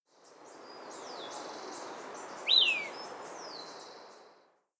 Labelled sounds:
Mountain Elaenia (Elaenia frantzii)
- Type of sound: call
- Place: Jardin Botanico, Bogotá, Colombia
- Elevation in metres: 2600
- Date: 2018-07-02 08:30